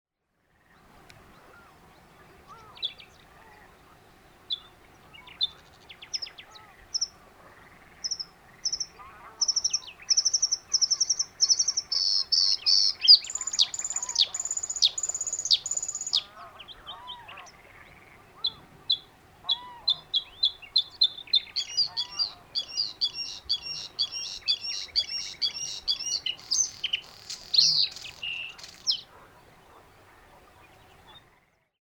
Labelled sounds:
Bluethroat (Luscinia svecica)
- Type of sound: song
- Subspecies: cyanecula
- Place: Horsmeertjes, Texel, Netherlands
- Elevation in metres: 0
- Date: 2014-05-17 18:00